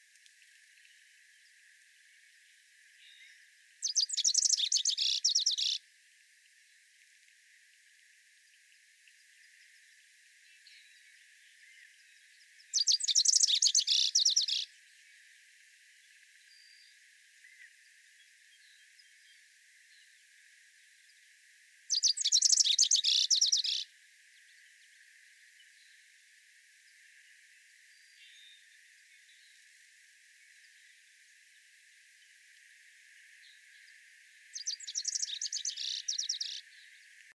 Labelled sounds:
Rufous-crowned Sparrow (Aimophila ruficeps)
- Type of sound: song